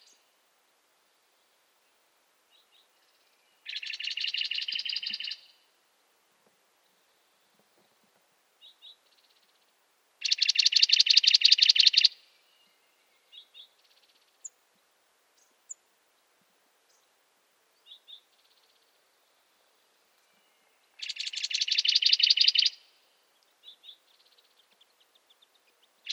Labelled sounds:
Juniper Titmouse (Baeolophus ridgwayi)
- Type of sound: song